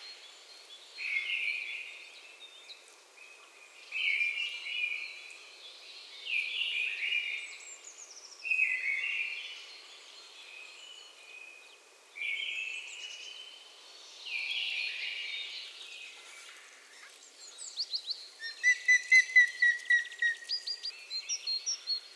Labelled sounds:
Grey-headed Woodpecker (Picus canus)
- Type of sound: song